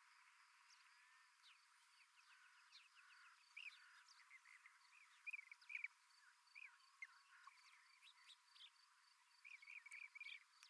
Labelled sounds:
Blue-cheeked Bee-eater (Merops persicus)
- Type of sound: call